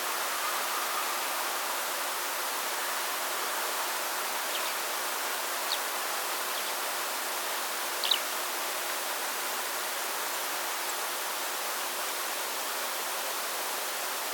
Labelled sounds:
Eurasian Skylark (Alauda arvensis)
- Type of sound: nocturnal flight call